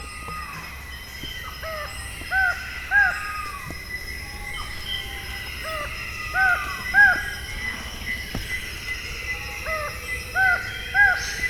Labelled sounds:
Lined Forest Falcon (Micrastur gilvicollis)
- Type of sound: song
- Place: CICRA, Madre de Dios, PE, Peru
- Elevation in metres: 350
- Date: 2006-08-30 05:30
- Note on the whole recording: track T1055. Habitat: Terra Firme. Weather: Clear, cool. Perch height: 20m. Distance to observer: 50m. Id-ed by: Voice. Sex of main vocalizer: ?. Number vocalizing: 1